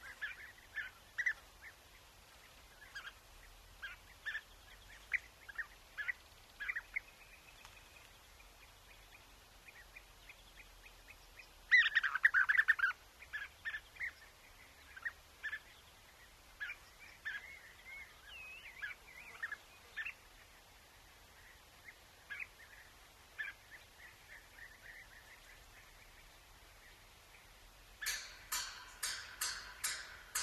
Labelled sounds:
European Bee-eater (Merops apiaster)